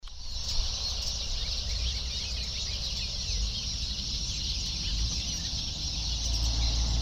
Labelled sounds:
Spanish Sparrow (Passer hispaniolensis)
- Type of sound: call
- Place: Embalse de Vadomojón, Jaén, Andalucía, Spain
- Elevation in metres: 380
- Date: 2016-05-17 14:00